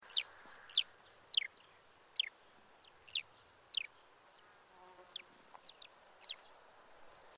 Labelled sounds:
Eurasian Skylark (Alauda arvensis)
- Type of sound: flight call
- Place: Collet blanc, Ulldemolins, Priorat, Catalunya, Spain
- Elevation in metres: 750
- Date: 2016-08-16 08:56